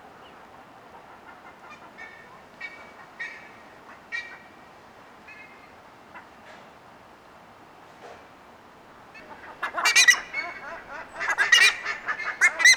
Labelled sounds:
Black-faced Ibis (Theristicus melanopis)